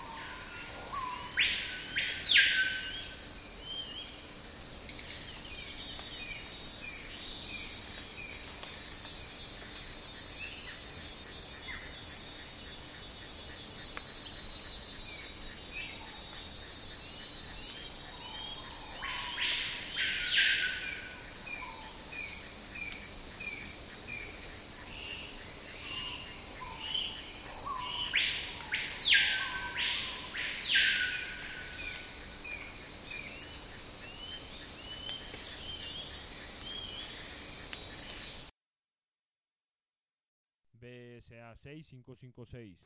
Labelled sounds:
Screaming Piha (Lipaugus vociferans)